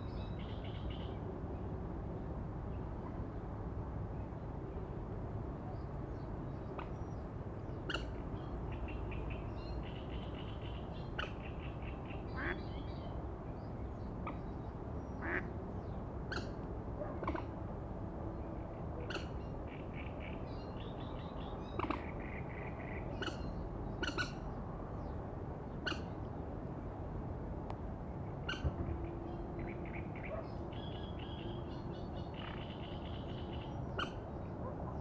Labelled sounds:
Common Moorhen (Gallinula chloropus)
- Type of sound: call